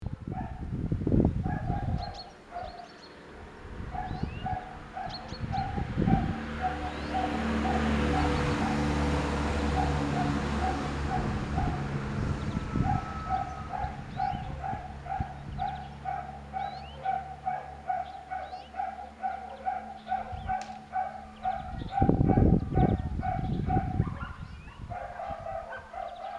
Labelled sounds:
European Greenfinch (Chloris chloris)
- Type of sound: call
- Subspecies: chloris
- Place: Toky, Pidvolochys'kyi district, Ternopil's'ka oblast, Ukraine
- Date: 2017-03-20 13:28